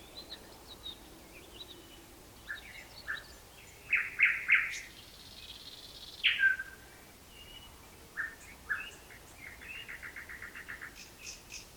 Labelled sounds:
Thrush Nightingale (Luscinia luscinia)
- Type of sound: song